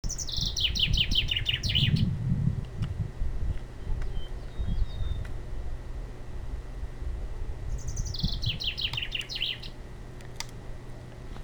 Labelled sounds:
Common Chaffinch (Fringilla coelebs)
- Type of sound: song
- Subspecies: solomkoi
- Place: Donske, Ukraine
- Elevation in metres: 280
- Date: 2018-06-02 19:00
- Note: Austrian Pine forest-belts